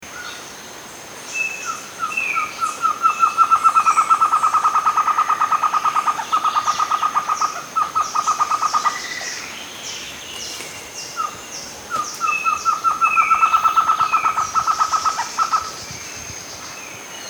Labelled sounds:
White-tailed Trogon (Trogon chionurus)
- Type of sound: song
- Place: Carepa, Antioquia-Finca la Alborada, Colombia
- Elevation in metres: 500
- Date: 2017-04-09 09:30